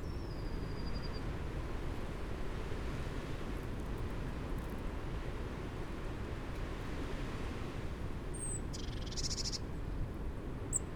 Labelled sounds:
Eurasian Blue Tit (Cyanistes caeruleus)
- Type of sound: call